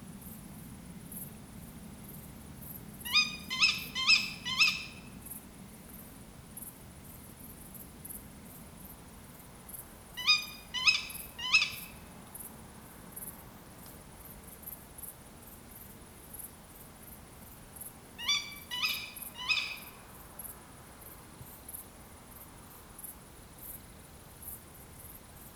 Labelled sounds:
Tawny Owl (Strix aluco)
- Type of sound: alarm call